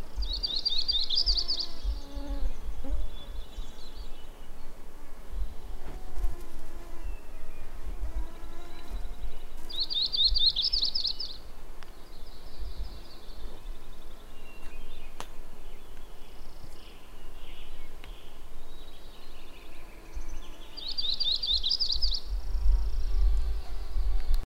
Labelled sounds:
Audubon's Warbler (Setophaga auduboni)
- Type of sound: song